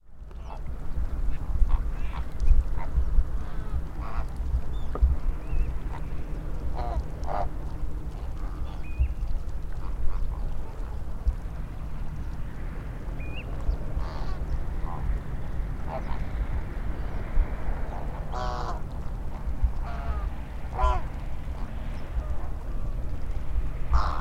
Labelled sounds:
Greater Flamingo (Phoenicopterus roseus)
- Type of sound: call
- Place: Baisse de cinq cent Francs, Camargue (Bouches du Rhône), France
- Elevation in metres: 2
- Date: 2012-09-11